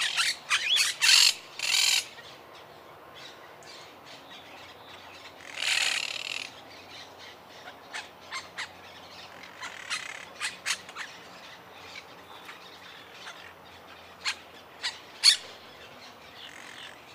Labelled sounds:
Monk Parakeet (Myiopsitta monachus)
- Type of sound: call